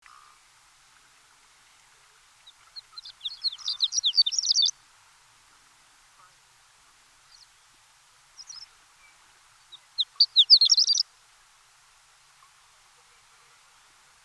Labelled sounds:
Horned Lark (Eremophila alpestris)
- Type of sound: call, song
- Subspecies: albigula
- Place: Kochkor District, Naryn Province, Kyrgyzstan
- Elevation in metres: 3000
- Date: 2005-07-21 06:00
- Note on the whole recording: First song very early in the morning in dusk. Then another section recorded later, calls from the ground